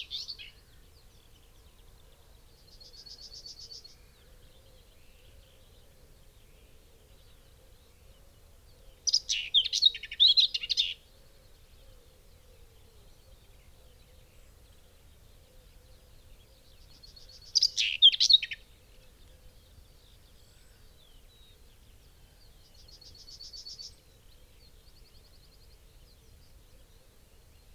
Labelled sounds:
Common Whitethroat (Curruca communis)